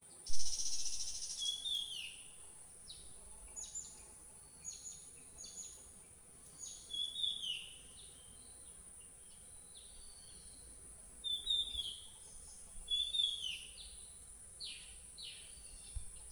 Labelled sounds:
Grey-headed Parrotbill (Psittiparus gularis)
- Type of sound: call, song
- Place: Sanming, Fujian, China
- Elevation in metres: 380
- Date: 2023-04-28 15:22